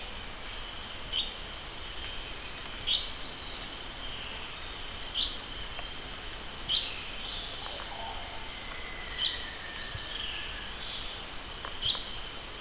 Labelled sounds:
Magnolia Warbler (Setophaga magnolia)
- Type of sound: call
- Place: La Jungla, Los Tuxtlas, Vera Cruz, Mexico
- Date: 2003-04-06 12:30
- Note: ID certainty 100%. (Archiv. tape 161 side B track 11 seq. A)